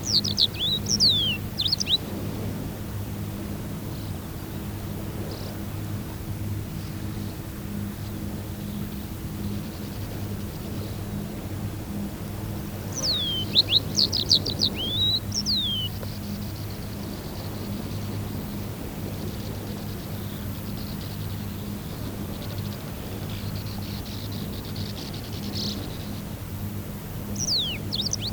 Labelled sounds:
Eurasian Skylark (Alauda arvensis)